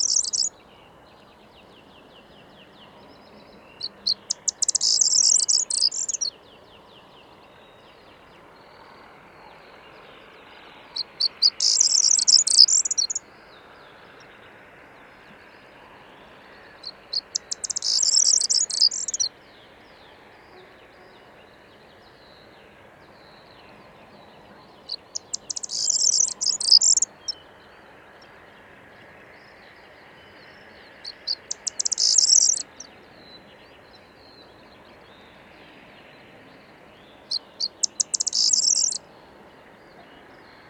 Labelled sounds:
Corn Bunting (Emberiza calandra)
- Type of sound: song